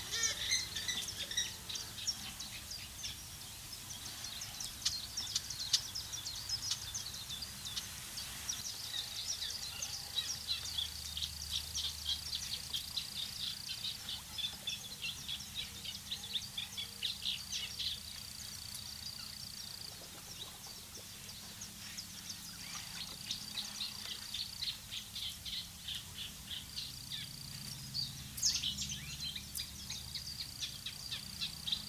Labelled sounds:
African Reed Warbler (Acrocephalus baeticatus)
- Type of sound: song